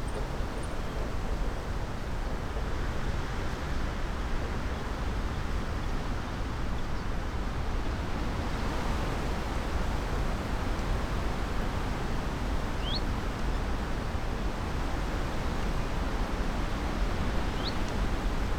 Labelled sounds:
Common Chiffchaff (Phylloscopus collybita)